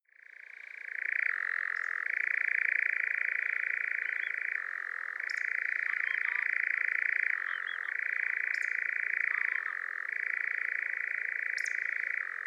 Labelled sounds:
European Nightjar (Caprimulgus europaeus)
- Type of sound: song
- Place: Bleekersvallei (near De Koog), Texel, Noord-Holland, Netherlands
- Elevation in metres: 10
- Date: 2021-05-28 23:01